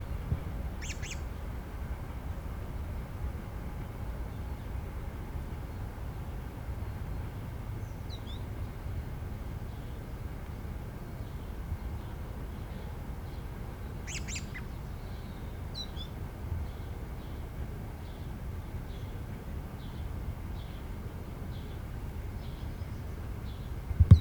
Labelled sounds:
American Goldfinch (Spinus tristis)
- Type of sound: call
- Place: Cut Bank, Glacier County, Montana, United States
- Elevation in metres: 1100
- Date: 2016-08-16 07:20